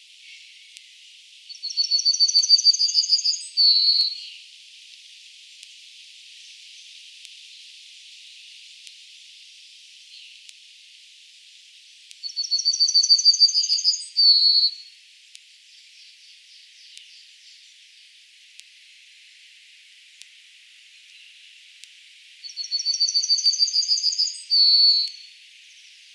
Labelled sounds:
Yellowhammer (Emberiza citrinella)
- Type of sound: song